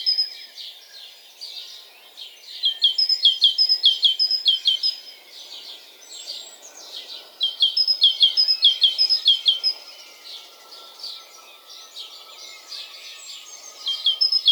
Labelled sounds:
Great Tit (Parus major)
- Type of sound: song